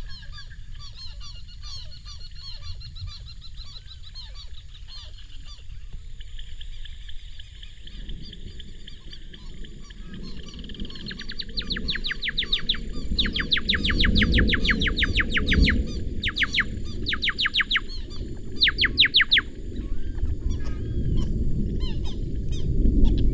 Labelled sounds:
Black-capped Donacobius (Donacobius atricapilla)